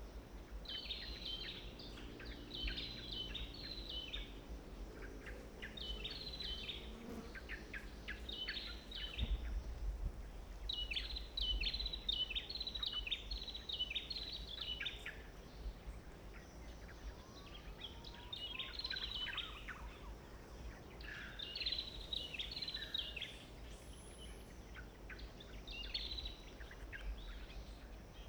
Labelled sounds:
Olive-backed Tailorbird (Orthotomus sepium)
- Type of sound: song
- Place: Bali, Kabupaten Buleleng, Bali, Indonesia
- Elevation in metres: 0
- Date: 2013-10-24 07:00
- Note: song ?two birds